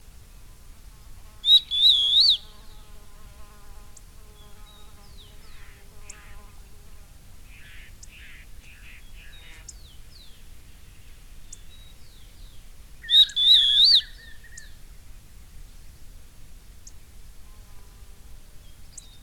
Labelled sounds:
Stripe-backed Antbird (Myrmorchilus strigilatus)
- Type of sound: song
- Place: Canudos, Bahia, Brazil
- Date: 2004-01-26 07:00
- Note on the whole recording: ID certainty 100%. (Archiv. tape 302 side A track 15 seq. B)